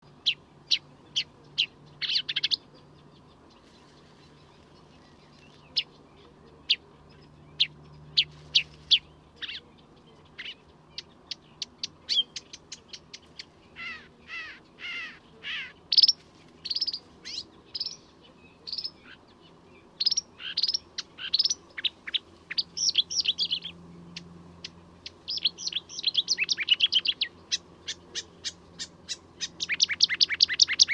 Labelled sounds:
Marsh Warbler (Acrocephalus palustris)
- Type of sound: song
- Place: Kallnach BE, Switzerland
- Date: 2007-06-09